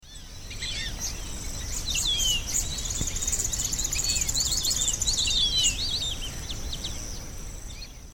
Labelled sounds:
Southern Red Bishop (Euplectes orix)
- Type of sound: song
- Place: Réserve de la Rusizi, Burundi
- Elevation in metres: 770
- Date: 2011-02-05 08:40